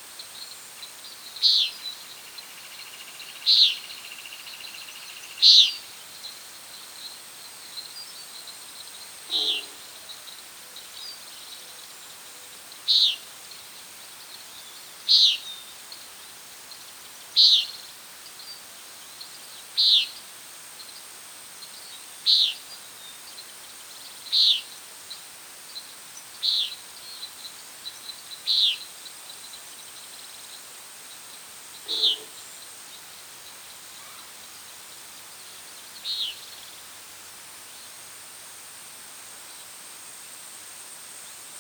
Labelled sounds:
Common Nighthawk (Chordeiles minor)